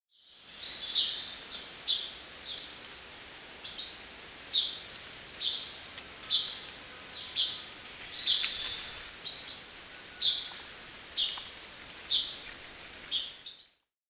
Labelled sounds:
Brown Gerygone (Gerygone mouki)
- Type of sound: song
- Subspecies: richmondi
- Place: Border Ranges National Park (near Border Ranges), New South Wales, Australia
- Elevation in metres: 800
- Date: 2013-07-09 09:30